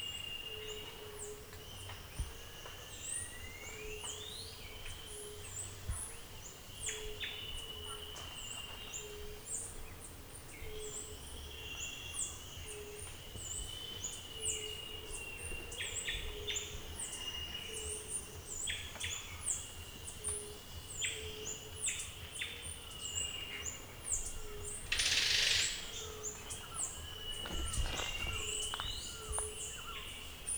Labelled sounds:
Sierra Nevada Brushfinch (Arremon basilicus)
- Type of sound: song